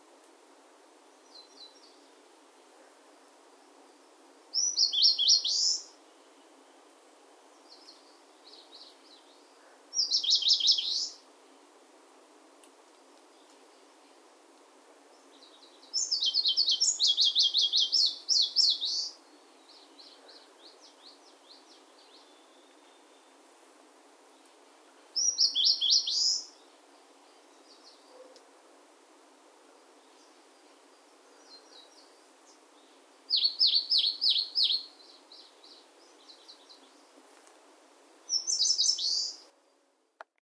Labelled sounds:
Eastern Crowned Warbler (Phylloscopus coronatus)
- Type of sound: song